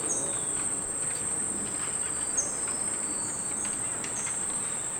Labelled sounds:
Cerulean Kingfisher (Alcedo coerulescens)
- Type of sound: flight call
- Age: juvenile
- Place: Taman Wisata Alam Mangrove Angke Kapuk, Indonesia
- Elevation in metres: 0
- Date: 2019-06-23 10:00